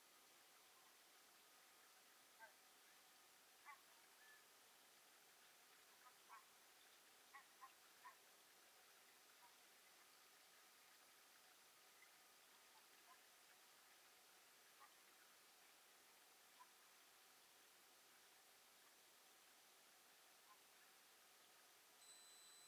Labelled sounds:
Barnacle Goose (Branta leucopsis)
- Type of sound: nocturnal flight call